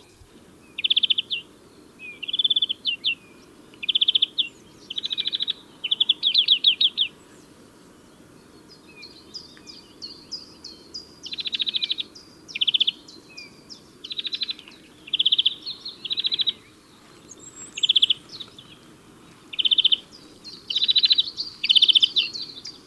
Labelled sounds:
European Greenfinch (Chloris chloris)
- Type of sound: song